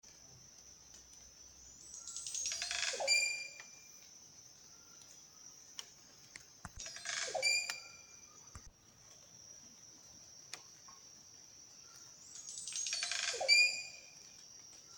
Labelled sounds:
Olive Oropendola (Psarocolius bifasciatus)
- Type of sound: song
- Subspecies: yuracares
- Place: Pôrto Acre, Porto Acre, State of Acre, Brazil
- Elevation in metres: 150
- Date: 2018-05-26 06:00